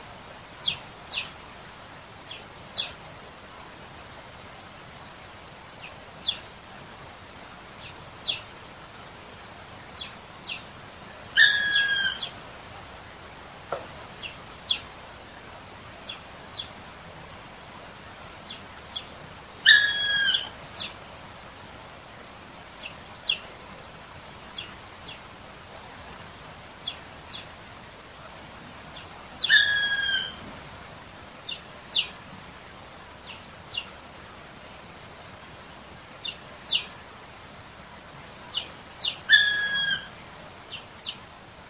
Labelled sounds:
Black Woodpecker (Dryocopus martius)